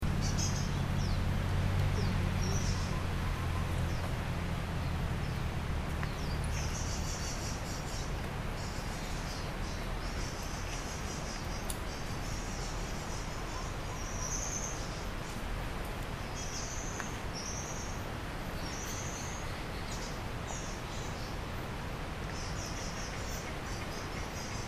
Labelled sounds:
White-bellied Erpornis (Erpornis zantholeuca)
- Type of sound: call
- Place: Erbazi Botanical Garden (near Taipei), New Taipei City, Taiwan
- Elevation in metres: 300
- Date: 2019-12-08 11:30